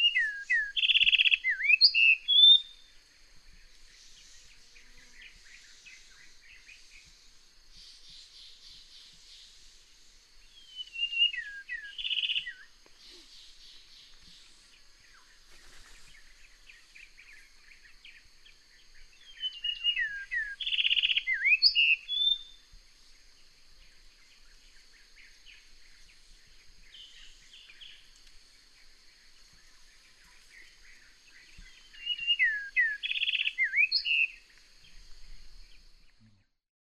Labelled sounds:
Mountain Yellow Warbler (Iduna similis)
- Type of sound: song